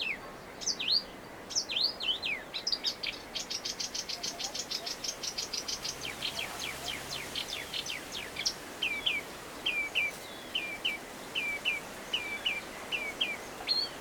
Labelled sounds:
Marsh Warbler (Acrocephalus palustris)
- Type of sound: song